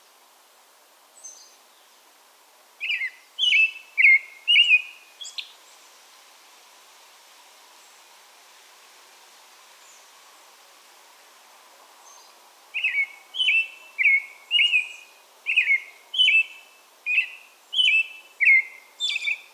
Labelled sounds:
American Robin (Turdus migratorius)